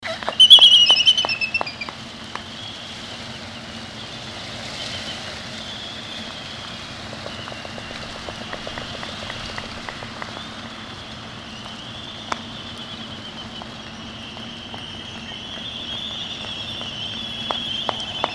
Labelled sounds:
Laysan Albatross (Phoebastria immutabilis)
- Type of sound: call, song
- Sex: female, male
- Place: Sand Island Midway Atoll, United States
- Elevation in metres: 10
- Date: 1997-12-25
- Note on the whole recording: Laysan pair dancing soundscape ... some mechanical background noise